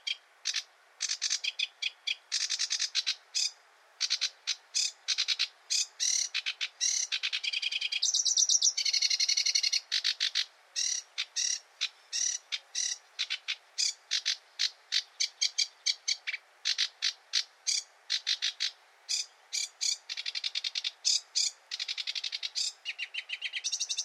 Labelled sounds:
Sedge Warbler (Acrocephalus schoenobaenus)
- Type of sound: song